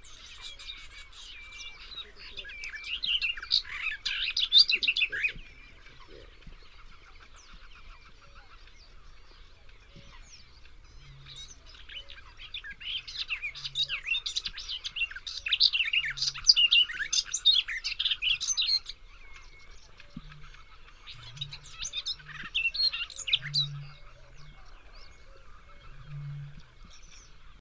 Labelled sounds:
Garden Warbler (Sylvia borin)
- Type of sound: song